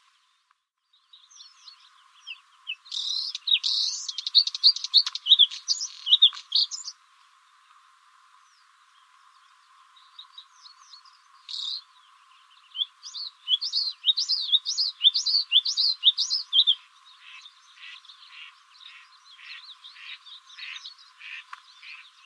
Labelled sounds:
Bluethroat (Luscinia svecica)
- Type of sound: song